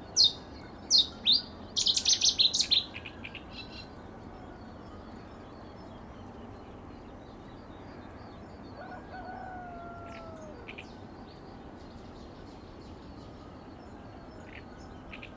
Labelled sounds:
Cetti's Warbler (Cettia cetti)
- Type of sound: song